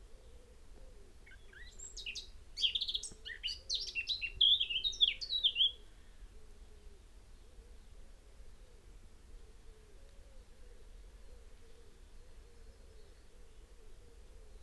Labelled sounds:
Eurasian Blackcap (Sylvia atricapilla)
- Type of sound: song
- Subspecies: atricapilla
- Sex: male
- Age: adult
- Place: Ryedale District (near West Heslerton), North Yorkshire, England, United Kingdom
- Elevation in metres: 130
- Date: 2021-07-09 06:41